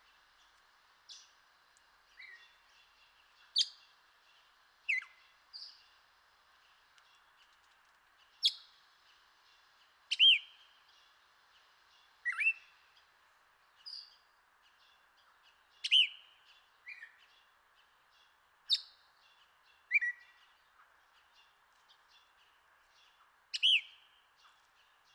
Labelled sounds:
Blue Mockingbird (Melanotis caerulescens)